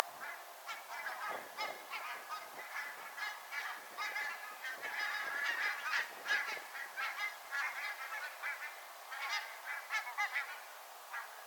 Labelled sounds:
Barnacle Goose (Branta leucopsis)
- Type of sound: nocturnal flight call
- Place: Bremerhaven, Bremen, Germany
- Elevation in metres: 10
- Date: 2020-05-06 23:00